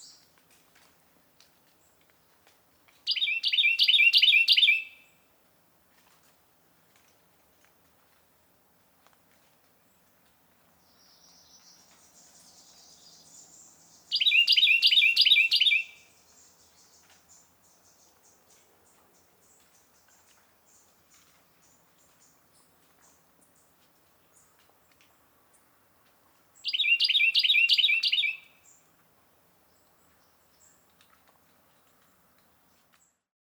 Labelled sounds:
Carolina Wren (Thryothorus ludovicianus)
- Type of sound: song